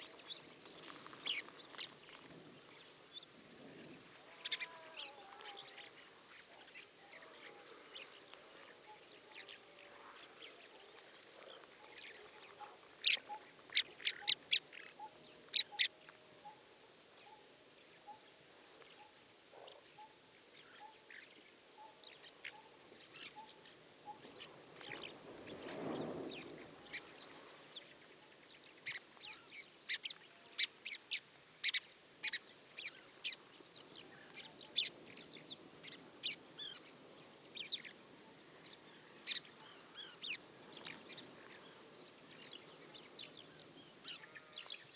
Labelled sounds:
Blyth's Pipit (Anthus godlewskii)
- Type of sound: flight call
- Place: Ögiy, Ulziit, Arkhangai, Mongolia
- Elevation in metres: 1300
- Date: 2022-09-09 08:00